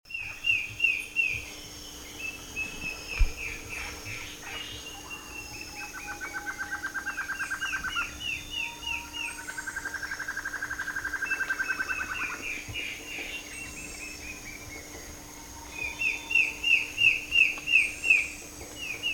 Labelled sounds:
Black-headed Antbird (Percnostola rufifrons)
- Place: PNN Chiribiquete, cunaré- Amú, Colombia
- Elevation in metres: 350
- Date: 2001-01-02